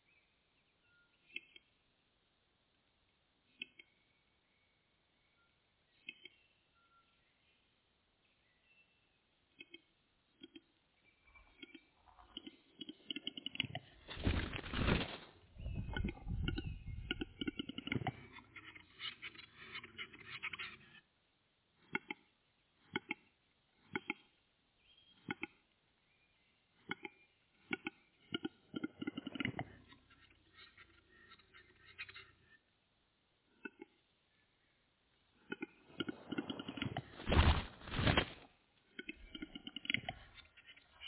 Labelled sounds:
Western Capercaillie (Tetrao urogallus)
- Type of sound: song